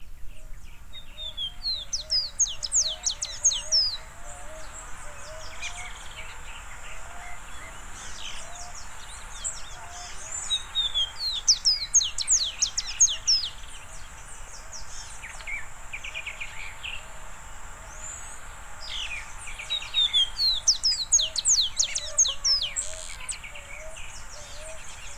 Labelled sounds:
Ruddy-breasted Seedeater (Sporophila minuta)
- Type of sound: song
- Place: Tacarigua dam, Falcon 0 -, Venezuela
- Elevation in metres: 40
- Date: 1996-11-17 16:00